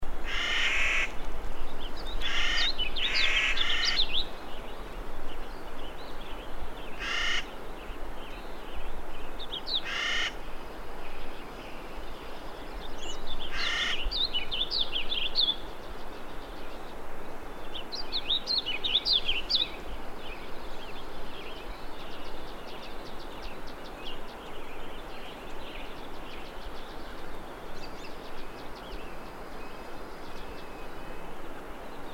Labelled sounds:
Clark's Nutcracker (Nucifraga columbiana)
- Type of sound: call
- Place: Park Creek Rd, Rio Grande National Forest, Rio Grande County, Colorado, United States
- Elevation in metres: 2700
- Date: 2014-07-04 07:57
- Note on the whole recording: Extended cut of raspy calls from a troop of 6-7 birds in solitary ponderosa pine amid a meadowy area